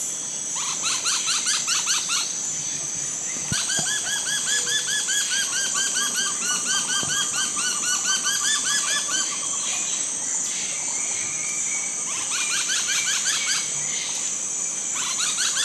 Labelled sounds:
Lemon-spectacled Tanager (Chlorothraupis olivacea)
- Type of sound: song